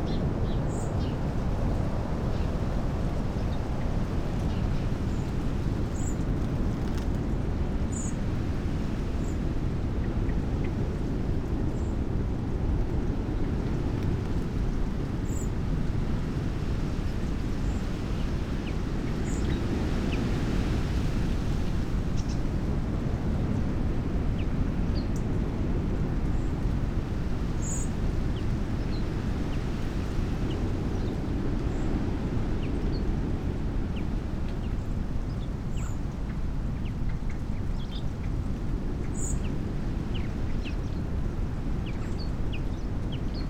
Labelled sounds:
Eurasian Tree Sparrow (Passer montanus)